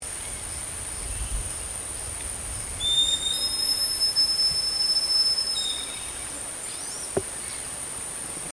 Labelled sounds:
Great Black Hawk (Buteogallus urubitinga)
- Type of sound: call
- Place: Cristalino Jungle Lodge, Alta Floresta, Mato Grosso, Brazil
- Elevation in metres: 260
- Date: 2018-09-16 16:00
- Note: From edge of river, about 100ft away